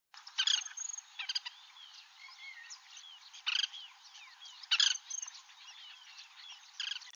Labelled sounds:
Oriental Pratincole (Glareola maldivarum)
- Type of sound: flight call
- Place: Tambon Nong Ya Plong, Amphoe Nong Ya Plong, Chang Wat Phetchaburi, Thailand
- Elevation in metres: 120
- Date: 2018-04-14 16:00